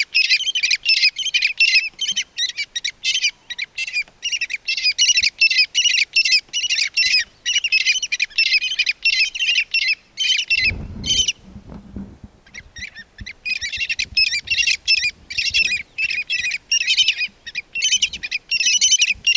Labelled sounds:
Orange River Francolin (Scleroptila gutturalis)
- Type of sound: call